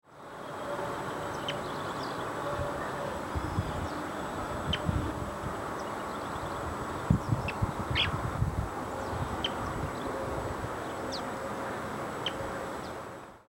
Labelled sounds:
Small-billed Elaenia (Elaenia parvirostris)
- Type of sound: call
- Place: 07001 Arroio Santa Bárbara - Pelotas, Rio Grande do Sul, Brazil
- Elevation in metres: 0
- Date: 2006-11-07 08:03